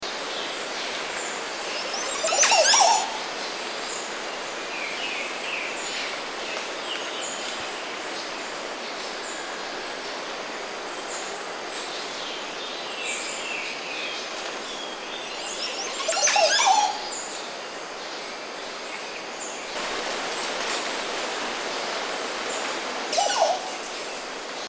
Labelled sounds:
Montezuma Oropendola (Psarocolius montezuma)
- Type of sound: song
- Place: Reserva de la Biosfera Selva el Ocote, Chiapas, Mexico
- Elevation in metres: 950
- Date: 2015-03-22 07:26